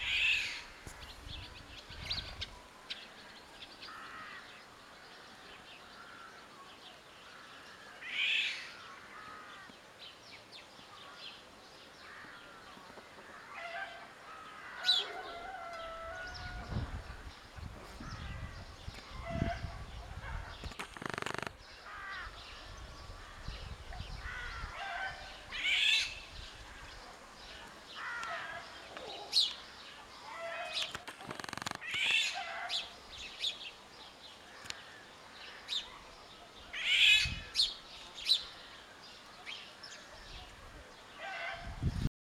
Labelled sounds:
Eurasian Golden Oriole (Oriolus oriolus)
- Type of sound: call